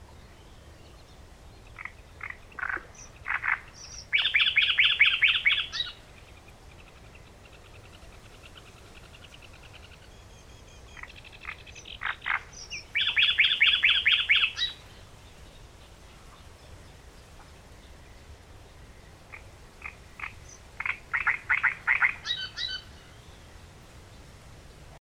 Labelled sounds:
Great Reed Warbler (Acrocephalus arundinaceus)
- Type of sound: song